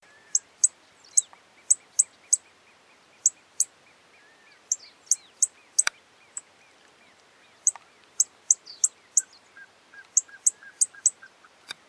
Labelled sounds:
Bay-capped Wren-Spinetail (Spartonoica maluroides)
- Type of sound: call
- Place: Candiota, Rio Grande do Sul, Brazil
- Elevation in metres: 130
- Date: 2014-05-27 08:30